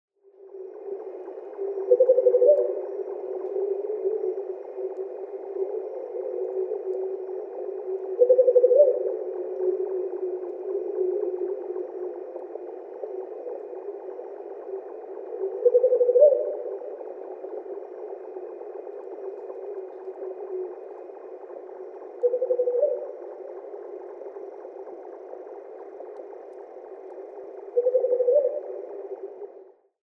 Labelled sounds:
Southern White-faced Owl (Ptilopsis granti)
- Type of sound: song
- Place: Mutinondo Wilderness area, Northern Province, Zambia
- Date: 2016-09-13 19:00